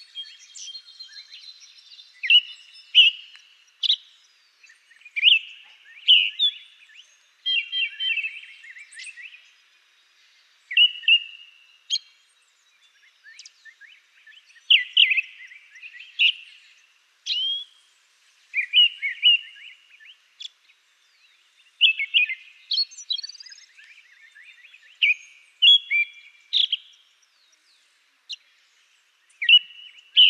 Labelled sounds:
Black Thrush (Turdus infuscatus)
- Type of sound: song